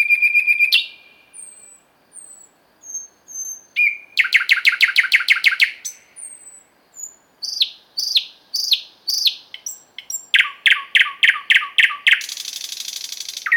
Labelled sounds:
Thrush Nightingale (Luscinia luscinia)
- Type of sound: song